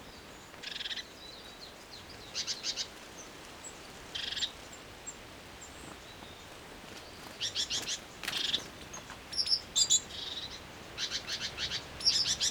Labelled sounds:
Great Tit (Parus major)
- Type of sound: call